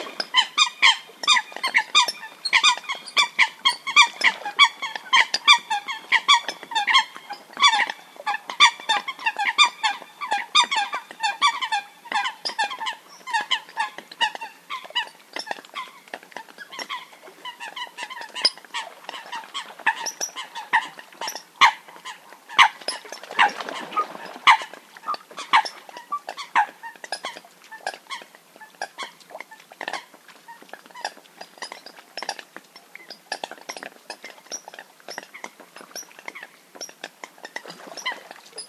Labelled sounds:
Eurasian Coot (Fulica atra)
- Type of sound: call